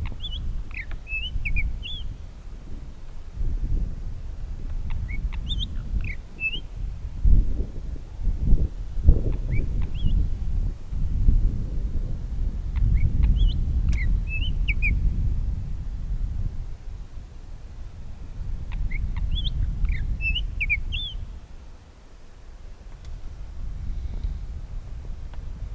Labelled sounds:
Ant-eating Chat (Myrmecocichla formicivora)
- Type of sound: call